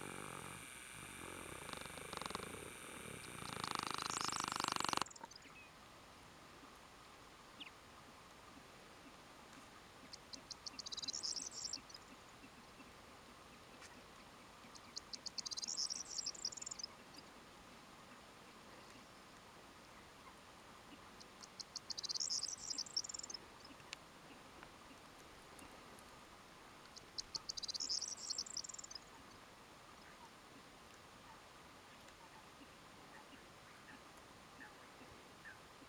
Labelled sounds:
Corn Bunting (Emberiza calandra)
- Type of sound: song